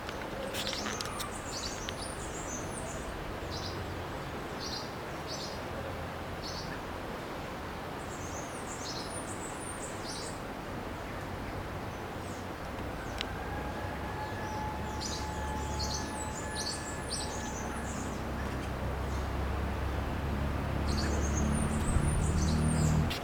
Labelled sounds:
Spectacled Parrotlet (Forpus conspicillatus)
- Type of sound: song
- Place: Cortijo de San José, Sabaneta, Antioquia, Colombia
- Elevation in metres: 1600
- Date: 2013-10-27 11:59
- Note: Two individuals foraging in the tree Cecropia peltata, whose fruits are rich for many birds. Well seen